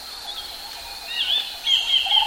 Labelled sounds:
Cinereous Bulbul (Hemixos cinereus)
- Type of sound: call
- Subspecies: connectens
- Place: Bakalalan, Sarawak, Borneo, Malaysia
- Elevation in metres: 1200
- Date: 2014-11-04 15:00